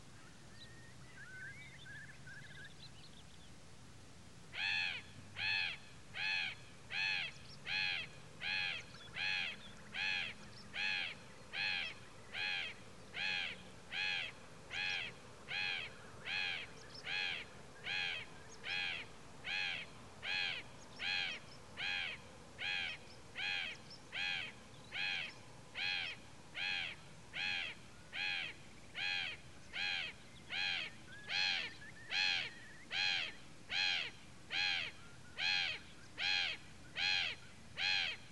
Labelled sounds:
Northern Raven (Corvus corax)
- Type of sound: call
- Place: Ballyvoge, Cork, County Cork, Ireland
- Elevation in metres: 20
- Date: 2022-08-20 07:00